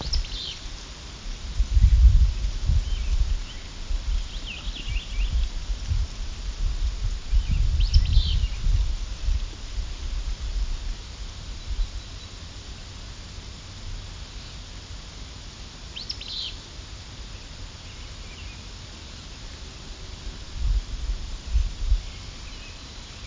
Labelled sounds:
Willow Flycatcher (Empidonax traillii)
- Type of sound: song
- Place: Burleigh Murray State Park, Half Moon Bay, San Mateo County, California, United States
- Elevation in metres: 90
- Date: 2017-06-26 15:36
- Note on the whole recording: Bird was seen singing on the top of cow parsnip plant and flying around the edges of a tall grassy field. The bird was often in the open and was approximately 6-7 feet off the ground. The bird was a more green and bright than typical of Willow Flycatchers in CA. Because of color variation, some have suggested that it is the Rocky Mountain form (adastus). Recording may help